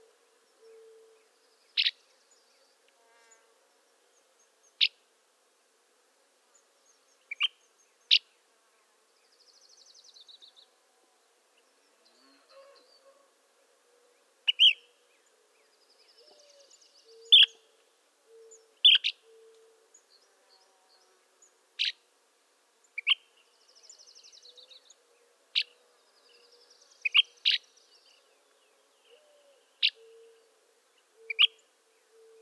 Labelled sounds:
Ash-throated Flycatcher (Myiarchus cinerascens)
- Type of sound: call